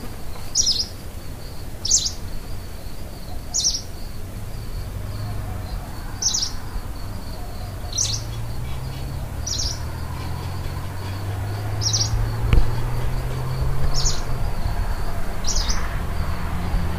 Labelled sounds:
Green Warbler (Phylloscopus nitidus)
- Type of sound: call